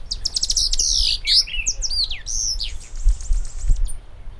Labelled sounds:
Baglafecht Weaver (Ploceus baglafecht)
- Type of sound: song
- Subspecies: reichenowi
- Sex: male
- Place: Castle Lodge Mount Kenya, Kenya
- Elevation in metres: 2100
- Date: 2023-04-03 06:30